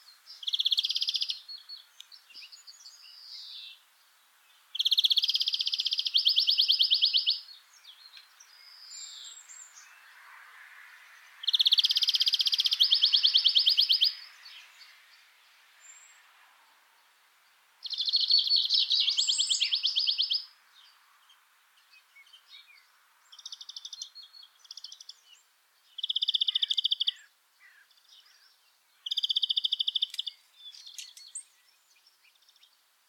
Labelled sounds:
European Greenfinch (Chloris chloris)
- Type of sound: call, song
- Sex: male
- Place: Arrondissement de Mulhouse (near Saint-Louis), Haut-Rhin, Grand Est, France
- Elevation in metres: 280
- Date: 2024-04-27 07:22